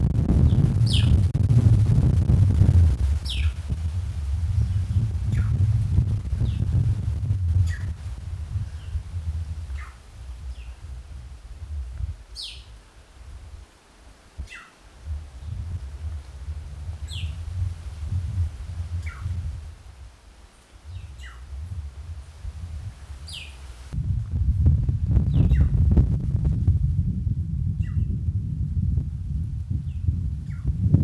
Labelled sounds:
Pearly-eyed Thrasher (Margarops fuscatus)
- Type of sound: song
- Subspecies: fuscatus
- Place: Saba, Netherlands
- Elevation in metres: 550
- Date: 2013-02-18 09:30
- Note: Bird(s) calling in upper switchback region of Sandy Cruz trail. BAD wind noise. Best :08 to 22 secs